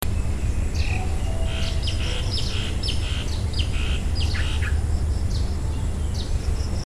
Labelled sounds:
Common Myna (Acridotheres tristis)
- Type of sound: song
- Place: Nai Yang Beach National Park, Thailand
- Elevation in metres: 0
- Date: 2011-04-28